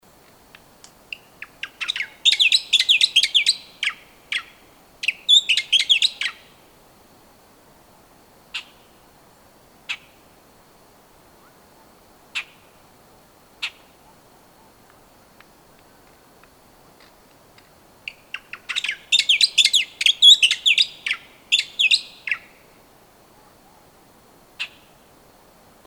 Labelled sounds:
Colombian Mountain Grackle (Macroagelaius subalaris)
- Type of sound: song
- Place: RNA Reinita Cielo Azul, San Vicente de Chucuri, Santander, Colombia
- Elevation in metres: 1900
- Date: 2007-12-03 13:35